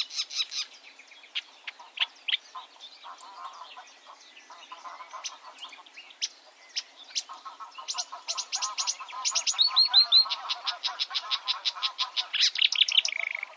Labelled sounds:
Marsh Warbler (Acrocephalus palustris)
- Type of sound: song